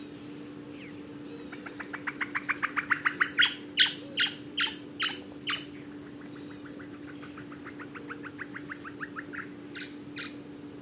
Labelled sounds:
Pacific Pygmy Owl (Glaucidium peruanum)
- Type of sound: call
- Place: Quebrada Frejolillo - Piura, Peru
- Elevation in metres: 500
- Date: 2015-07-05 14:00